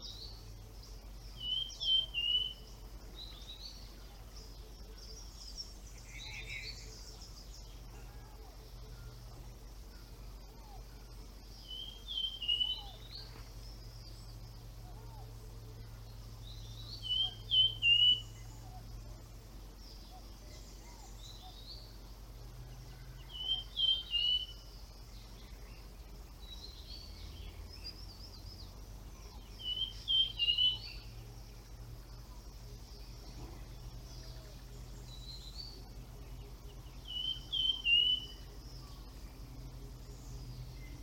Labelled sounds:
Rusty-fronted Barwing (Actinodura egertoni)
- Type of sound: call